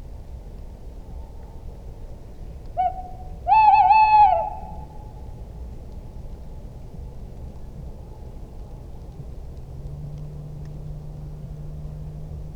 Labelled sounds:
Tawny Owl (Strix aluco)
- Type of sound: song